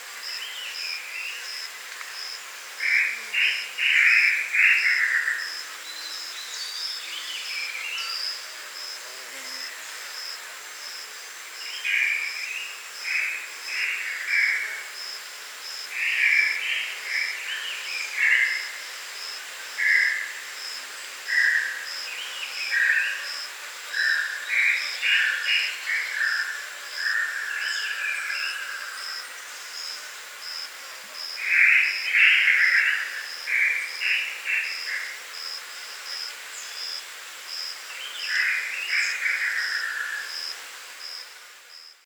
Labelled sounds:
Tataupa Tinamou (Crypturellus tataupa)
- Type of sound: song